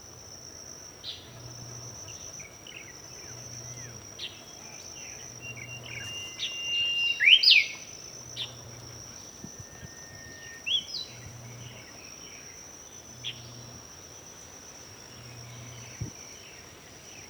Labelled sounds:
Brown-flanked Bush Warbler (Horornis fortipes)
- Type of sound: song